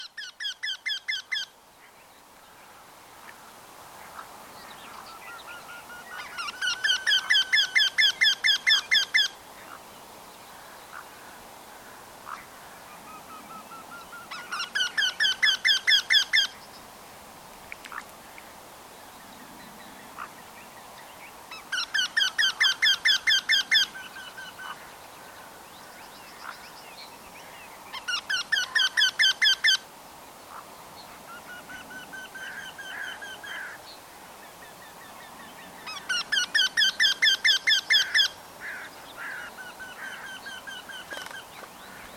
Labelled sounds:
Eurasian Wryneck (Jynx torquilla)
- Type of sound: song
- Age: adult
- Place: Grmez, Lavrica, Ljubljana, Slovenia
- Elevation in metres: 280
- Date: 2022-04-18 07:30